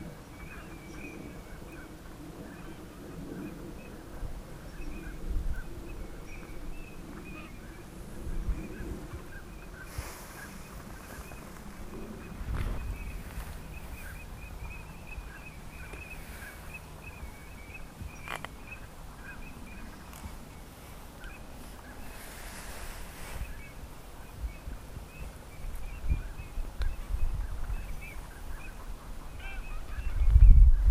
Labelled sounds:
Green-winged Teal (Anas carolinensis)
- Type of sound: call